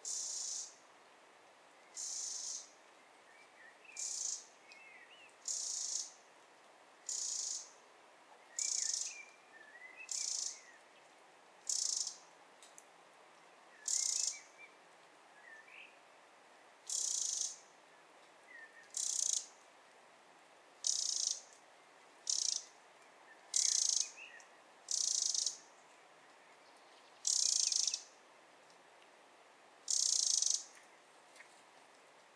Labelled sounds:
Eurasian Wren (Troglodytes troglodytes)
- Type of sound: call